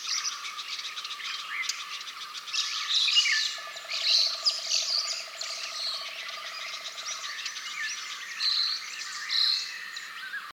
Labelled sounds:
Rufous Babbler (Argya subrufa)
- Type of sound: call